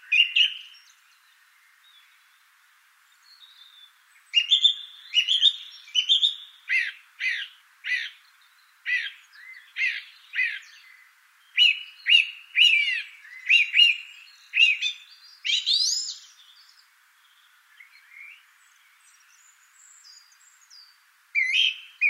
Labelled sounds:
Song Thrush (Turdus philomelos)
- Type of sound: song